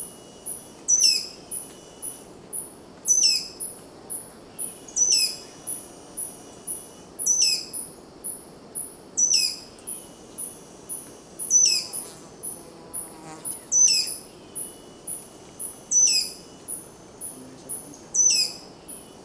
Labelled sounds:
Cundinamarca Antpitta (Grallaria kaestneri)
- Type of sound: alarm call